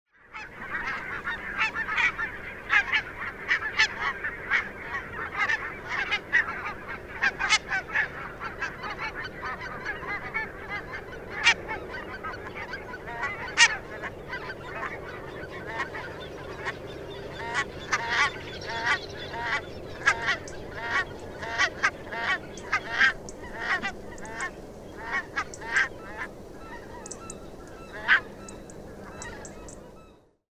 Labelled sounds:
Barnacle Goose (Branta leucopsis)
- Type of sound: alarm call, call, flight call
- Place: Doelpolder, Doel, Oost-Vlaanderen, Belgium
- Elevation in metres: 0
- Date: 2021-01-03 09:00
- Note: Several call types of groups in flight